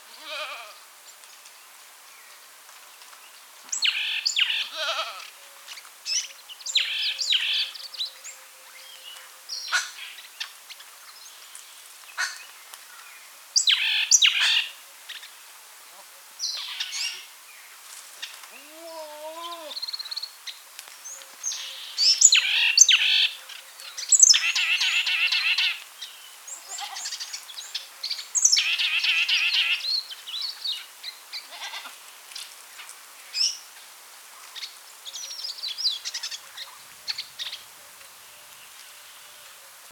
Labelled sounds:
Acacia Tit (Melaniparus thruppi)
- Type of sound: call
- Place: Baringo Cliffs, Lake Baringo, Kenya
- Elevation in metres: 1000
- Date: 2018-11-20 09:31